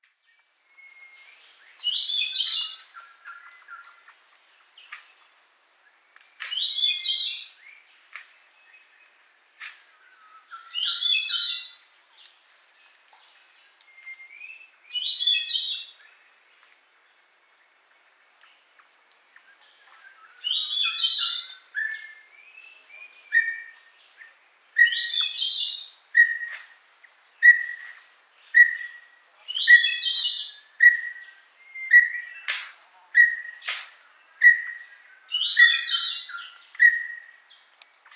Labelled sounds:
Puff-backed Bulbul (Euptilotus eutilotus)
- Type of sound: song
- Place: Lower Kinabatangan River, Sabah, Borneo, Malaysia
- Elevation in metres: 20
- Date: 2015-07-23 08:30